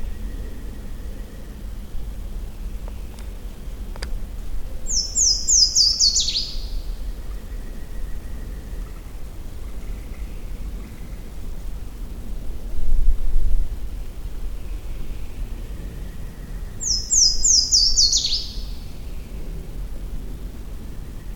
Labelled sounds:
Louisiana Waterthrush (Parkesia motacilla)
- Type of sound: song